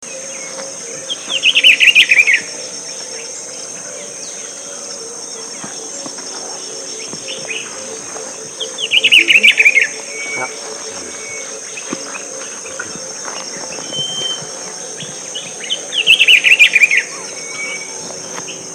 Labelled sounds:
Whistling Cisticola (Cisticola lateralis)
- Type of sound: song
- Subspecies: lateralis
- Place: Kakum National Park, Ghana
- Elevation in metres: 170
- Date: 2013-02-26